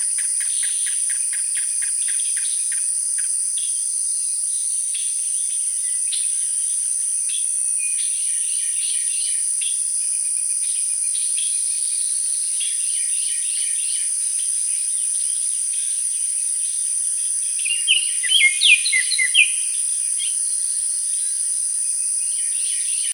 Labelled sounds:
Baltimore Oriole (Icterus galbula)